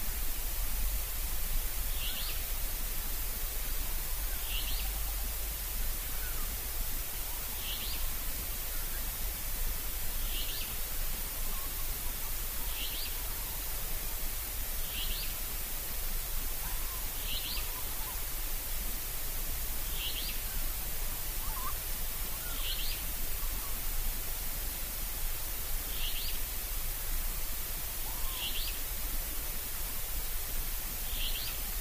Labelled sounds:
Alder Flycatcher (Empidonax alnorum)
- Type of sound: song